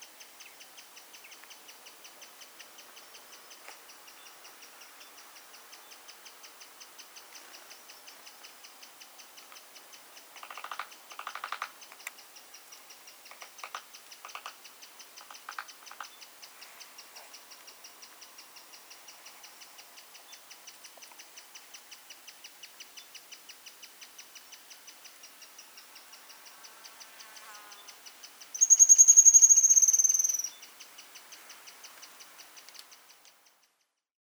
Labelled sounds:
Ocellated Piculet (Picumnus dorbignyanus)